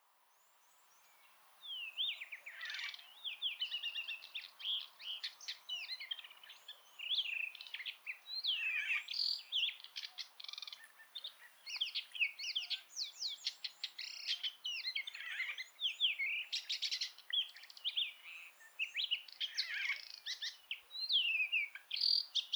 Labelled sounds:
Black Scrub Robin (Cercotrichas podobe)
- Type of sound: song
- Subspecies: podobe
- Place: Foret de Bokhol, Dagana, Senegal
- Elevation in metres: 10
- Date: 2018-01-05 09:00
- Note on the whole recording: A very vocal bird with an unusually (?) complex song for this species, including imitations of other species (e.g. Bonelli's Warbler 00:44, Brubru 00:40)